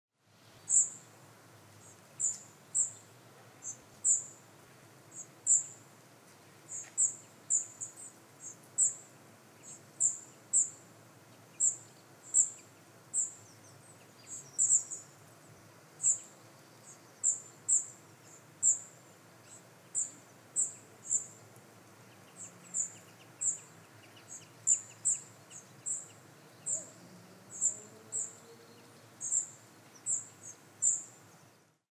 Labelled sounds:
Spotted Flycatcher (Muscicapa striata)
- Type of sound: call
- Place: Ulleråker, Uppsala, Sweden
- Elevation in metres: 50
- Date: 2011-08-02 19:30